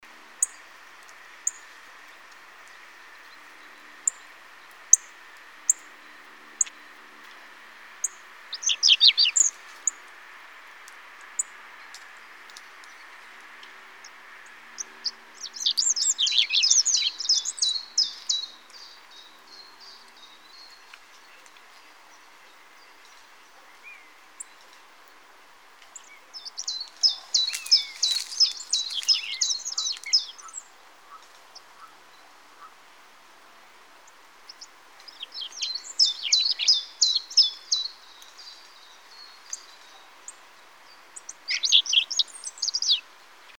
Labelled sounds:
Little Bunting (Emberiza pusilla)
- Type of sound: call, subsong
- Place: Pompje, Oudenburg, Belgium
- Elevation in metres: 0
- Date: 2022-04-14